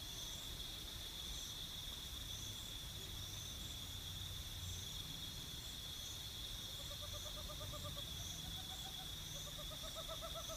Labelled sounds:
Tropical Screech Owl (Megascops choliba)